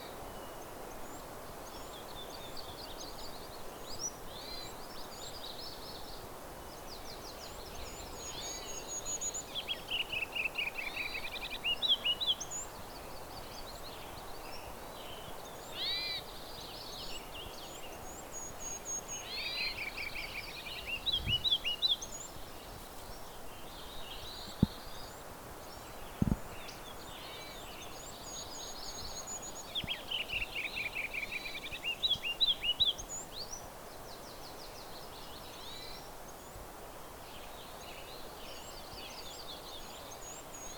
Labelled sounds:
Ruby-crowned Kinglet (Corthylio calendula)
- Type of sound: song